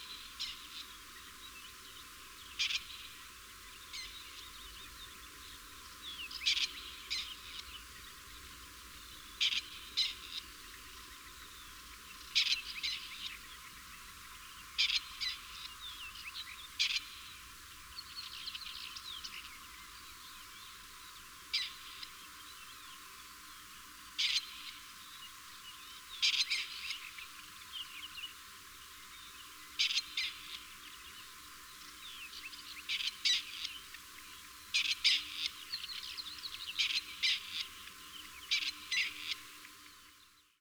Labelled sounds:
Grey Partridge (Perdix perdix)
- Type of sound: song